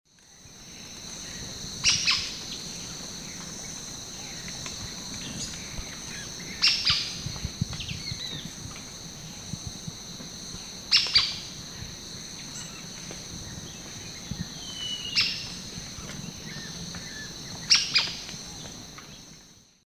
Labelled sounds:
Olive-backed Foliage-gleaner (Automolus infuscatus)
- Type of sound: call
- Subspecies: infuscatus
- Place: Sucumbíos: 'La Selva Jungle Lodge', n bank Río Napo, Ecuador
- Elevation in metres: 220
- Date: 1994-07-12